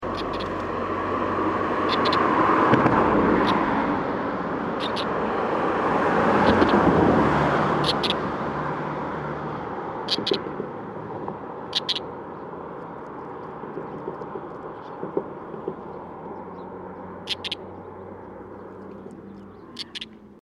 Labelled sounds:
Arabian Wheatear (Oenanthe lugentoides)
- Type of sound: call
- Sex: male
- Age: adult
- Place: Abha, Abha, Aseer Province, Saudi Arabia
- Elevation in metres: 2400
- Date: 2022-08-17 08:00